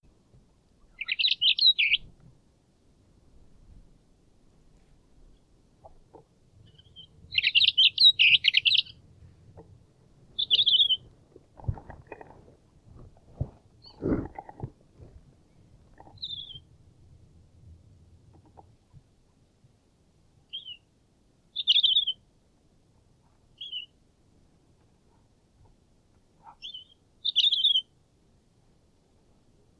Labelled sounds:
Asian Crimson-winged Finch (Rhodopechys sanguineus)
- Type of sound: alarm call, flight call, song
- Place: Yahyalı, Turkey
- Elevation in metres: 2600
- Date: 2023-07-22 06:30